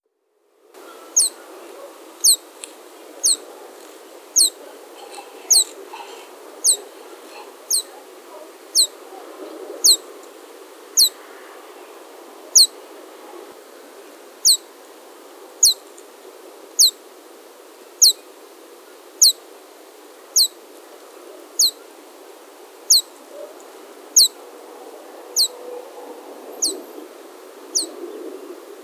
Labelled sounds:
Blue-tufted Starthroat (Heliomaster furcifer)
- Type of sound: call
- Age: adult
- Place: Campo Mourão, Paraná, Brazil
- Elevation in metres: 650
- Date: 2023-05-22 13:00